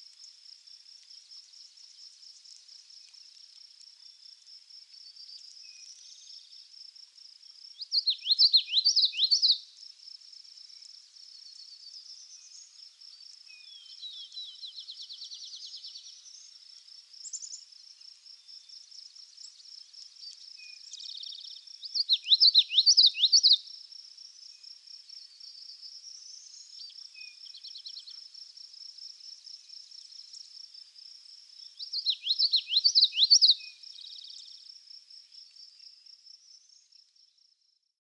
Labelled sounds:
Common Yellowthroat (Geothlypis trichas)
- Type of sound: song